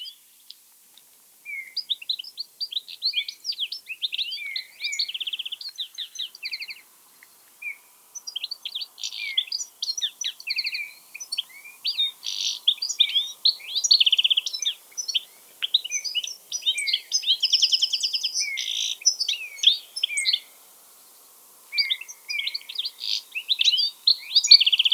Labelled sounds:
European Goldfinch (Carduelis carduelis)
- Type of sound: song